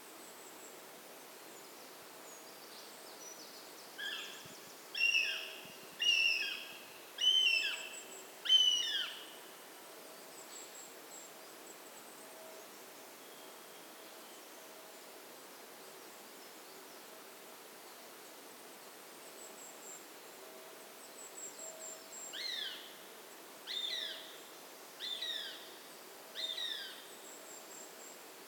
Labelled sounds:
Northern Goshawk (Accipiter gentilis)
- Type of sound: begging call